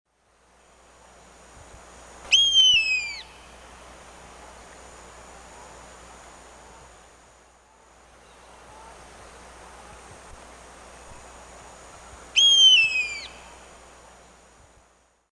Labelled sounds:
Grey-lined Hawk (Buteo nitidus)
- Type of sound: call
- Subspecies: blakei
- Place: Imbabura: 6.5 km N of Salto del Tigre, Ecuador
- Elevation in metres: 550
- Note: Moore et al. 2013: Bird Sounds of Ecuador DVD. Perched. Interval halved